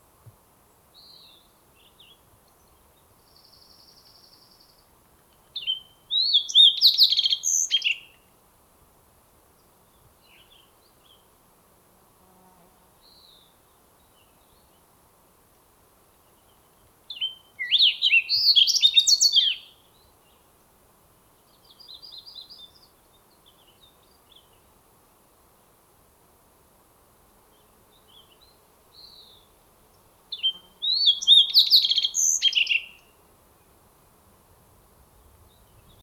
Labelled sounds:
Thick-billed Fox Sparrow (Passerella megarhyncha)
- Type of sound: song